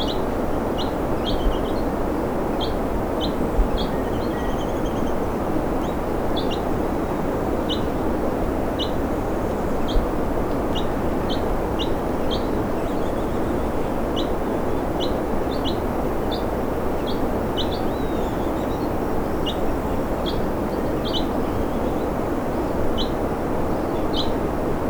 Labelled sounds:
Choco Tyrannulet (Zimmerius albigularis)
- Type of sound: begging call